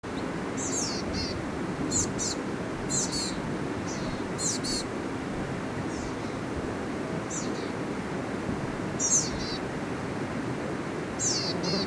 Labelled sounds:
Grey-headed Chickadee (Poecile cinctus)
- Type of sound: call
- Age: juvenile
- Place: Momskiy Natsional'nyy Ulus, Sakha Republic, Russian Federation
- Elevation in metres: 340
- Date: 2021-07-09 08:30